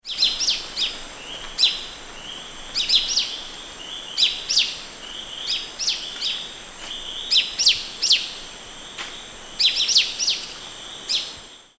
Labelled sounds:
Yellow-green Grosbeak (Caryothraustes canadensis)
- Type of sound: call
- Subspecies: canadensis
- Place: Mana, piste ONF Dardanelles, French Guiana
- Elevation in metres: 35
- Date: 2008-04-15